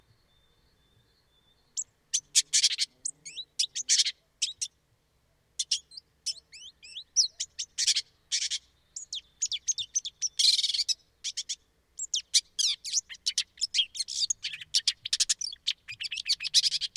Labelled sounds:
Red-backed Shrike (Lanius collurio)
- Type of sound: song
- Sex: male
- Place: Comuna Racoș, Județul Brașov, Romania
- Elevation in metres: 750
- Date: 2015-04-30 16:03